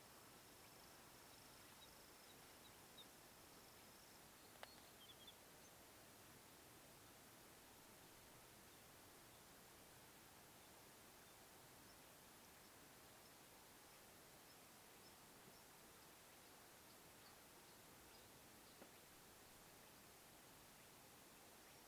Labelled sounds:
Spotted Crake (Porzana porzana)
- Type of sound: song